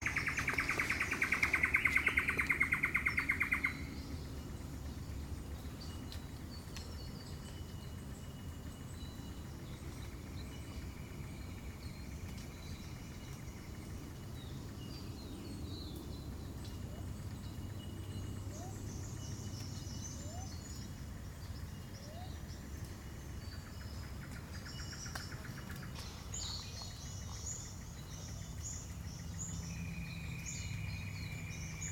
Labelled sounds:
Lewin's Honeyeater (Meliphaga lewinii)
- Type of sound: alarm call, call
- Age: adult
- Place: Jollys Lookout, Moreton Bay Region, Queensland, Australia
- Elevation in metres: 380
- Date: 2021-03-10 06:30
- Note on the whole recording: Usual alarm call from this species Some interval data removed as recordist moved around, but still very typical. No other modifications made